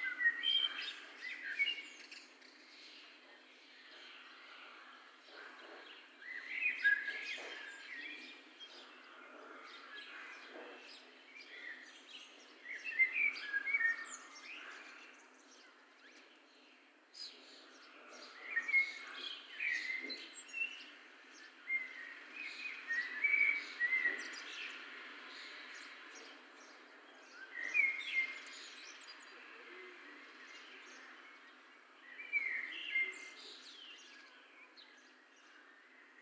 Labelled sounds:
Common Blackbird (Turdus merula)